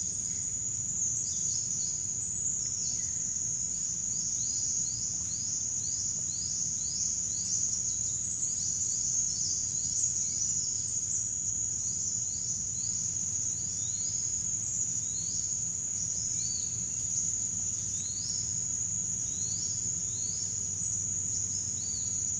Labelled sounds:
Ruby-cheeked Sunbird (Chalcoparia singalensis)